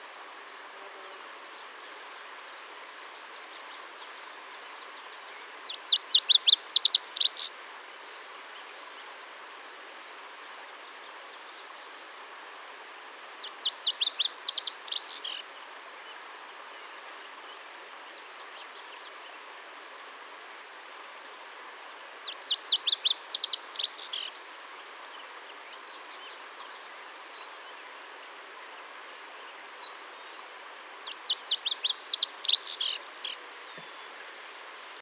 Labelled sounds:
Lazuli Bunting (Passerina amoena)
- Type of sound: song